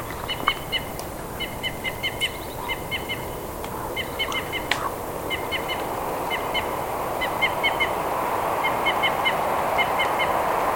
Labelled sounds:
Red Crossbill (Loxia curvirostra)
- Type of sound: alarm call, call
- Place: Södra Flänningen, N om Östervåla, Uppland, Sweden
- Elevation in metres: 70
- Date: 2019-03-10 08:41
- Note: Crossbill, yes, but which one? Still haven't learned... *Manually calculated